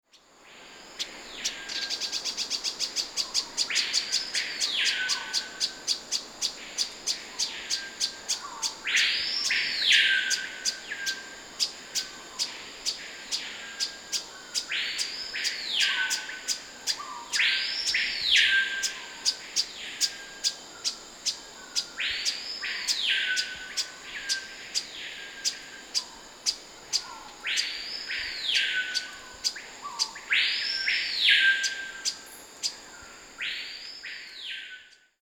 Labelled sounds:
Collared Gnatwren (Microbates collaris)
- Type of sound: alarm call
- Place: French Guiana Mont Itoupé, French Guiana
- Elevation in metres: 650
- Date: 2010-10-04